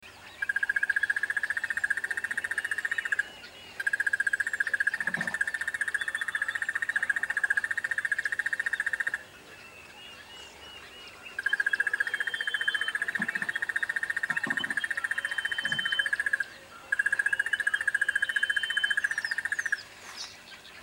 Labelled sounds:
Crested Barbet (Trachyphonus vaillantii)
- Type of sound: call
- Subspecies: vaillantii
- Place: North East District, North-East, Botswana
- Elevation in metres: 1000
- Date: 2007-01-06 07:00
- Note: Calling from the top of a tree